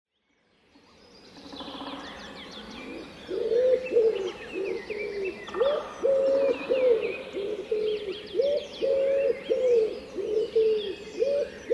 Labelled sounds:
Common Wood Pigeon (Columba palumbus)
- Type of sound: song, wings
- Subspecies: palumbus
- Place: Gmina Leszno (near Leszno), Powiat warszawski zachodni, mazowieckie, Poland
- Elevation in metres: 90
- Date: 2020-03-20 6:30